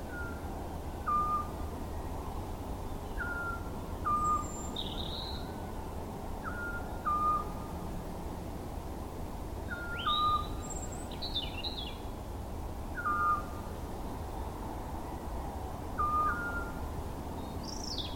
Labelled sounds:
Eurasian Scops Owl (Otus scops)
- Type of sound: song